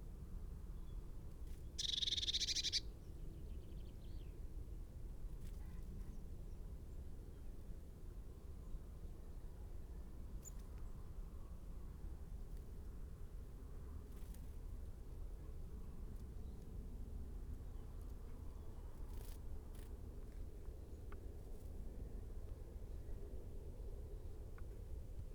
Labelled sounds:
Eurasian Blue Tit (Cyanistes caeruleus)
- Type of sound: call